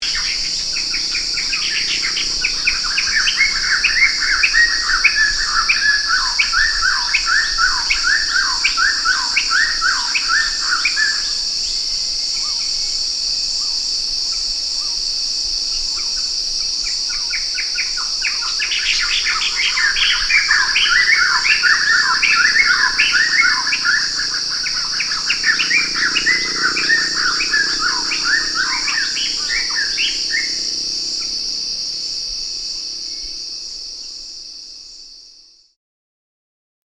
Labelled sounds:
Black-hooded Laughingthrush (Garrulax milleti)
- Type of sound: song
- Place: Komtum province, Vietnam
- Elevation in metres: 1200